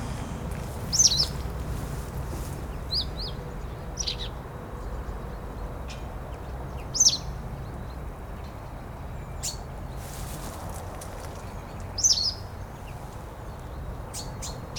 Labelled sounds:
White Wagtail (Motacilla alba)
- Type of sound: call